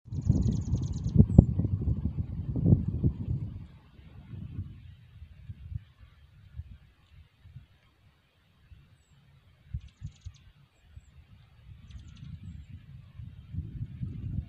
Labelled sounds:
Mouse-colored Penduline Tit (Anthoscopus musculus)
- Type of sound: call
- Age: adult
- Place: Lake Chala, Taveta, Taita-Taveta County, Kenya
- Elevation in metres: 950
- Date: 2022-07-01 2:39
- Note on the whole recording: a single bird foraging on top of a small tree